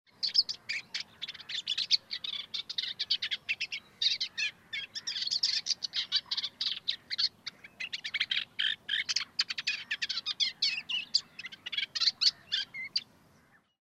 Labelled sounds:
Moustached Warbler (Acrocephalus melanopogon)
- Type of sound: song
- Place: Keoladeo National Park, Bharatpur, Rajasthan, India
- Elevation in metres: 170
- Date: 2019-02-19 09:50